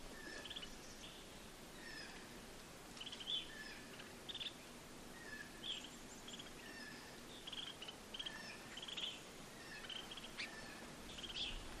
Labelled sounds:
Snow Bunting (Plectrophenax nivalis)
- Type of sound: call, flight call
- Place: Réserve nationale de faune du cap Tourmente, Canada
- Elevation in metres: 0
- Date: 2014-02-12 09:00